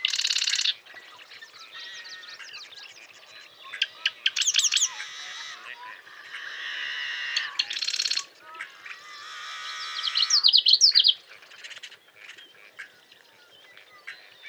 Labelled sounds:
Common Yellowthroat (Geothlypis trichas)
- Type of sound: song